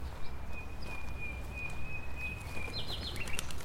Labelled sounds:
Common Nightingale (Luscinia megarhynchos)
- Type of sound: call, subsong
- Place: Baix Camp (near Cambrils), Tarragona, Catalunya, Spain
- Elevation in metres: 0
- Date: 2020-06-13 11:30